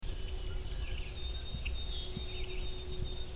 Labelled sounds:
White-throated Sparrow (Zonotrichia albicollis)
- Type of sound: song
- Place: Wood Buffalo (near Fort McMurray), Division No. 16, Alberta, Canada
- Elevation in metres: 260
- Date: 2013-06-01 05:00